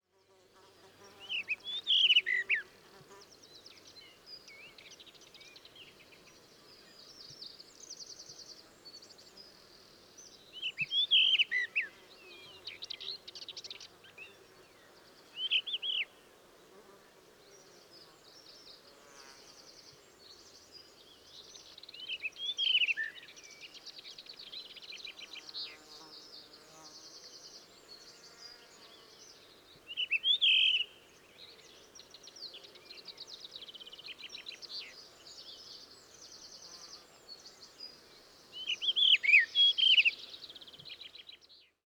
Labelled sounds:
Blue Rock Thrush (Monticola solitarius)
- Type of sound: song
- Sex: male
- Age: adult
- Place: Montes de Toledo (near Hontanar), Toledo, Castile-La Mancha, Spain
- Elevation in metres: 1100
- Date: 2022-05-12 11:30
- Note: Bird perched on a rock. Habitat: Rocky and high altitude area, with cliffs and mediterranean forest